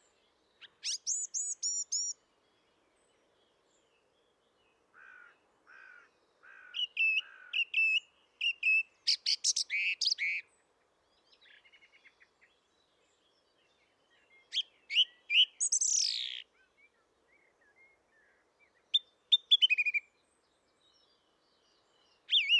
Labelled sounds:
Song Thrush (Turdus philomelos)